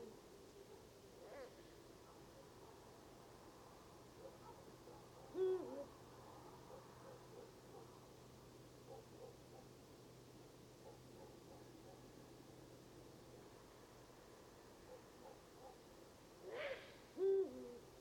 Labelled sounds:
Eurasian Eagle-Owl (Bubo bubo)